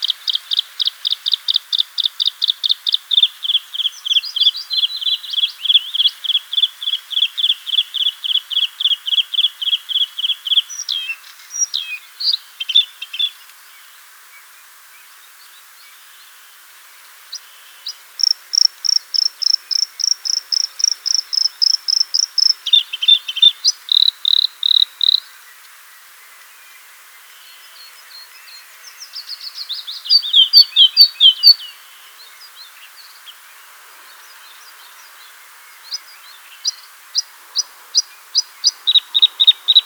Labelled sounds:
Bluethroat (Luscinia svecica)